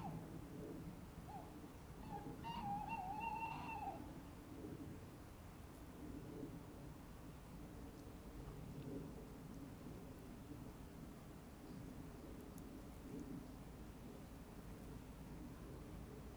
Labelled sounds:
Tawny Owl (Strix aluco)
- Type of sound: song